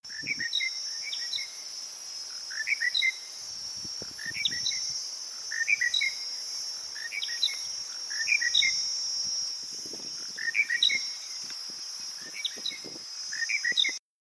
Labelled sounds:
Monotonous Lark (Mirafra passerina)
- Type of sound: call
- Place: Brits (near Klipvoor), Bojanala, North West, South Africa
- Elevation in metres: 1000
- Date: 2016-12-09 14:30
- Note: Two birds calling from different posts in mid summer